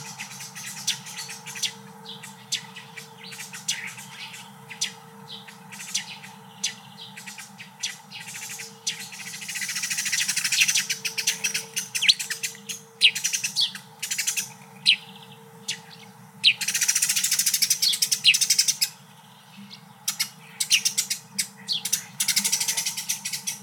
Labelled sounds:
Eurasian Tree Sparrow (Passer montanus)